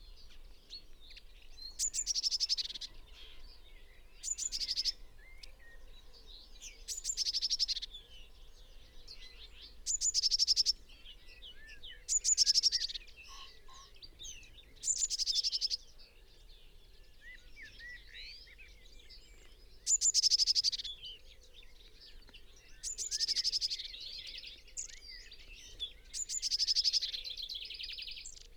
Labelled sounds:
Eurasian Blue Tit (Cyanistes caeruleus)
- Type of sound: call
- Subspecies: obscurus
- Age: adult
- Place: Ryedale District (near Helperthorpe), North Yorkshire, England, United Kingdom
- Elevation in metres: 80
- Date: 2020-05-04 05:49